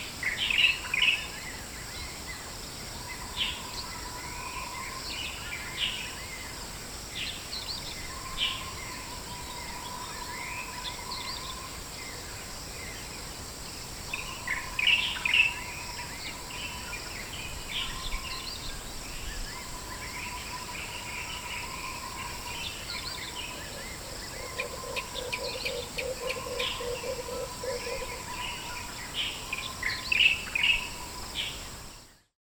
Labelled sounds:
Red Collared Dove (Streptopelia tranquebarica)
- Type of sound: song